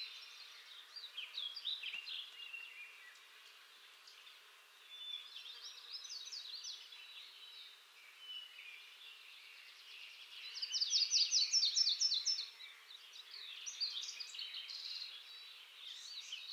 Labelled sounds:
Virginia's Warbler (Leiothlypis virginiae)
- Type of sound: song